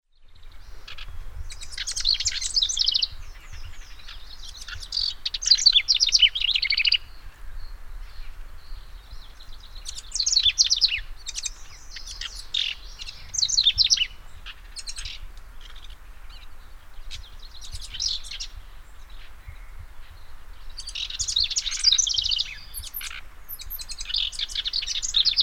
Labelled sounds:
House Wren (Troglodytes aedon)
- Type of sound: song
- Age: adult
- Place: Page Springs, Harney County, Oregon, United States
- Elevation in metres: 1300
- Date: 2020-07-13 06:25
- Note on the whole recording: Singing from a bush with 5-6 other House Wrens, presumably a family group. Different individual than XC579923 and XC579924